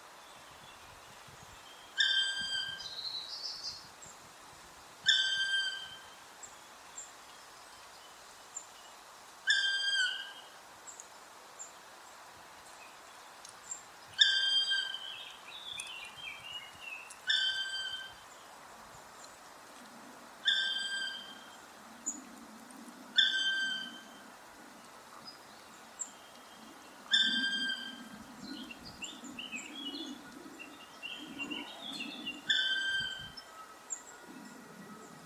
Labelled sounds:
Black Woodpecker (Dryocopus martius)
- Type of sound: call